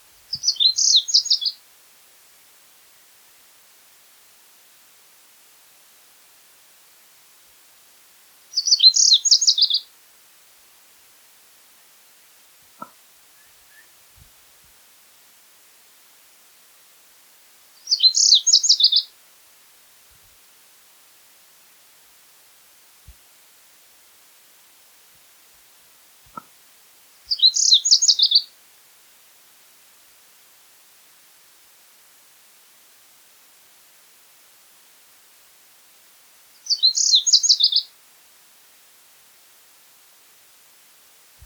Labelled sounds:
Lazuli Bunting (Passerina amoena)
- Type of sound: song
- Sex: male
- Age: adult
- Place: Cucomungo Canyon, Inyo County, California, United States
- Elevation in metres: 1800
- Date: 2020-06-20 09:00
- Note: Tascam DR-05 Audio Technica ATR 6550 mic Audacity